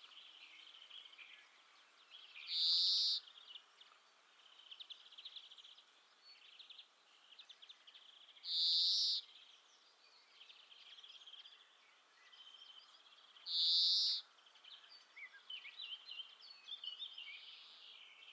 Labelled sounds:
European Greenfinch (Chloris chloris)
- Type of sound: song